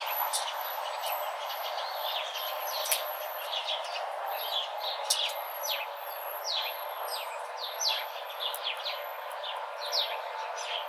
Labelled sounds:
House Sparrow (Passer domesticus)
- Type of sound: call, song
- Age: juvenile
- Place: Augsburg, Vogelmauer 13, Germany
- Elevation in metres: 480
- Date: 2015-03-24
- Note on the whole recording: song adult & juvenile -- at my home - in back-yard --- (forground metalic sound, is bird moving on my balcony rail) -- most probably at 0:28, 0:30, 0:35, 0:41, 0:44, 0:52, 0:58, 1:03, 1:07 is: juvenile